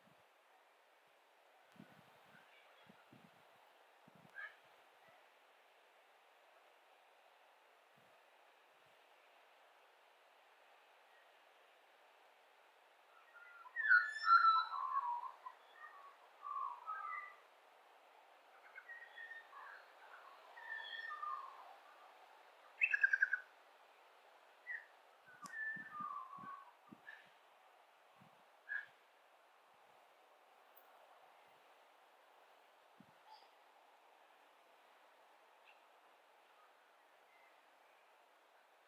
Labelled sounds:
Australian Magpie (Gymnorhina tibicen)
- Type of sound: song